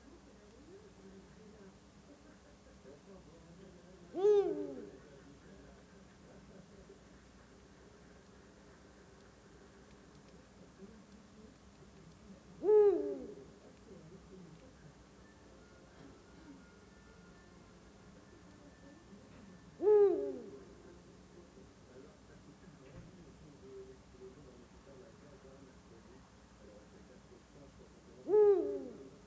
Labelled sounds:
Eurasian Eagle-Owl (Bubo bubo)
- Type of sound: song